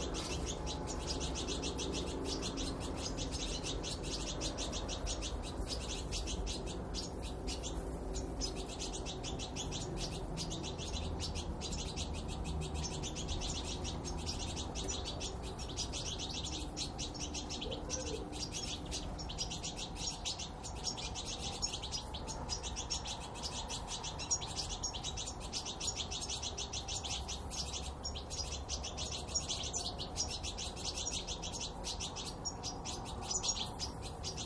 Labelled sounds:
European Goldfinch (Carduelis carduelis)